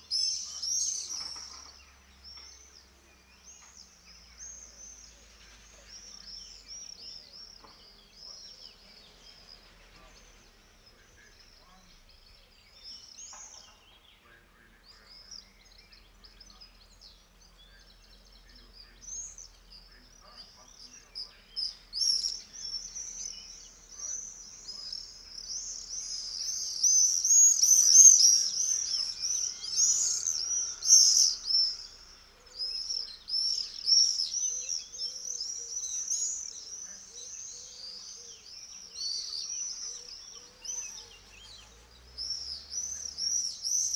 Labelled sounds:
Common Swift (Apus apus)
- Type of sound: flight call